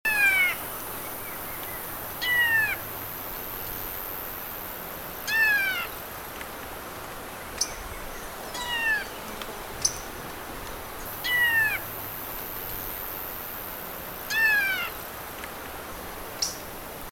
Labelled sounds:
Slate-colored Grosbeak (Saltator grossus)
- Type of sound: call
- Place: Brisas, Colombia
- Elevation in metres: 1400
- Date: 2021-04-09 16:30
- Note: individuo vocalizando entre vegetación en sucesión, responde a playback